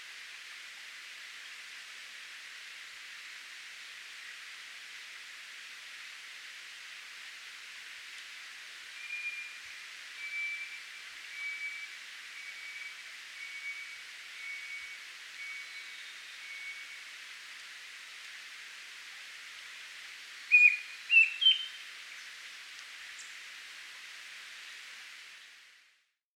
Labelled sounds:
Brown-banded Antpitta (Grallaria milleri)
- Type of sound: song